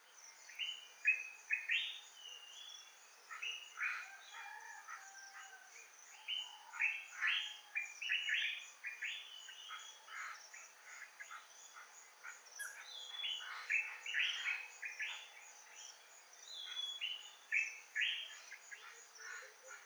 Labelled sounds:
Common Bulbul (Pycnonotus barbatus)
- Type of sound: song
- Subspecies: inornatus
- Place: Le Firdou, Kolda, Casamance, Senegal
- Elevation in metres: 10
- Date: 2017-05-19 06:00
- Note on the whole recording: A few birds singing and calling shortly before dawn